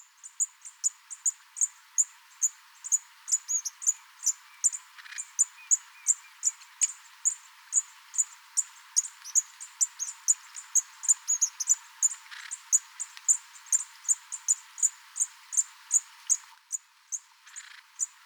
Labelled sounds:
Green-crowned Plovercrest (Stephanoxis lalandi)
- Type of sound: lekking